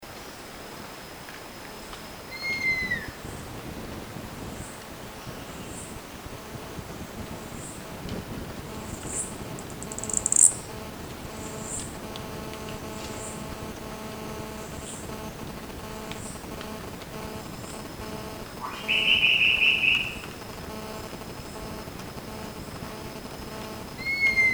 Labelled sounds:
Scaled Fruiteater (Ampelioides tschudii)
- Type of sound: song
- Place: Reserva Natural río Ñambí, Vereda el Barro, Altaquer, Barbacoas, Nariño., Colombia
- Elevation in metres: 1400
- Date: 2017-08-01 09:30